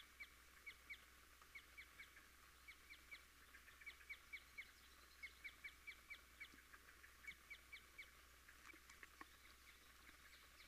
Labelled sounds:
Red Crossbill (Loxia curvirostra)
- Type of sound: call